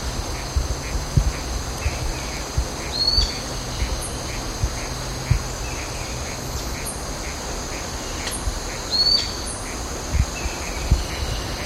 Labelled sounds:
White-lored Tyrannulet (Ornithion inerme)
- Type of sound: song